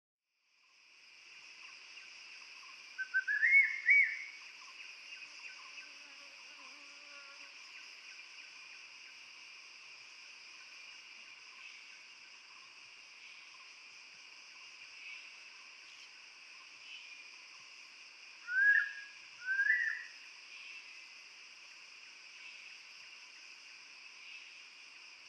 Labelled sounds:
Crested Serpent Eagle (Spilornis cheela)
- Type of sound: call
- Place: Base of new road to Fraser's Hill. The Gap, Pahang, Malaysia
- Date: 2014-05-28 09:45